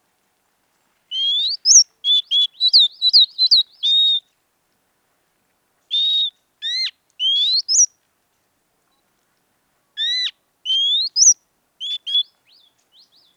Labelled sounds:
Masked Gnatcatcher (Polioptila dumicola)
- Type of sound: song